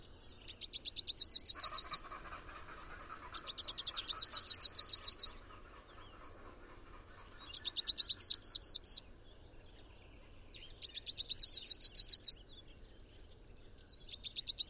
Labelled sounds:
Rufous-capped Warbler (Basileuterus rufifrons)
- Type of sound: song
- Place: Campo de Golf - Malinalco - Estado de México - México, Mexico
- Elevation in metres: 2100
- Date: 2016-05-29 08:00